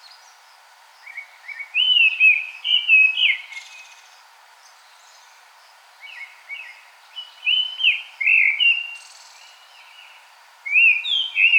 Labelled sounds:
Grey-winged Blackbird (Turdus boulboul)
- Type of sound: dawn song